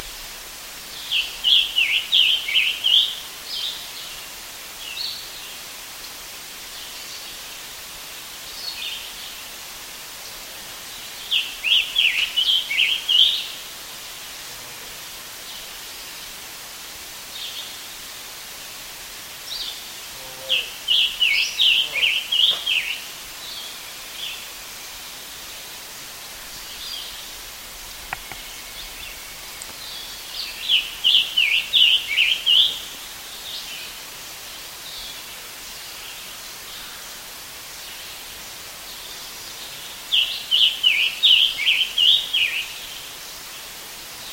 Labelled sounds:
Scarlet Tanager (Piranga olivacea)
- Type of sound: song
- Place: Curtis S. Read Scout Reservation, Brant Lake, New York, United States
- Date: 2015-05-17 06:30